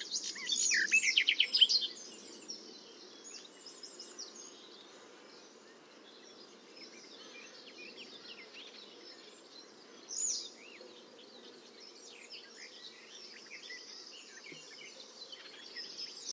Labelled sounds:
Garden Warbler (Sylvia borin)
- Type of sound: song